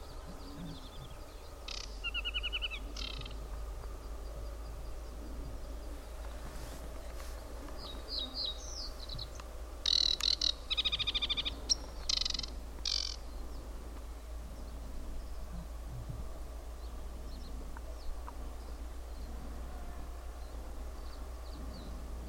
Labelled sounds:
Aquatic Warbler (Acrocephalus paludicola)
- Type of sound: song
- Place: Biebrza Marshes, Dluga Luka, Poland
- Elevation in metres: 100
- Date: 2017-06-03 20:00